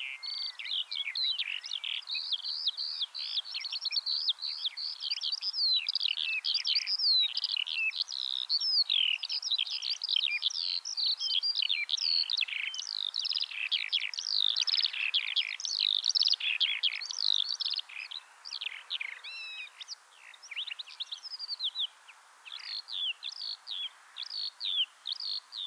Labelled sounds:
Eurasian Skylark (Alauda arvensis)